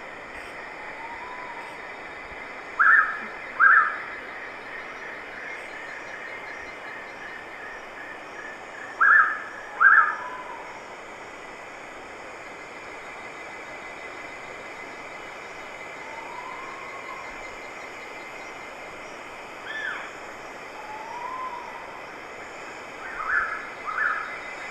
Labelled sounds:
Blue-winged Pitta (Pitta moluccensis)
- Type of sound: song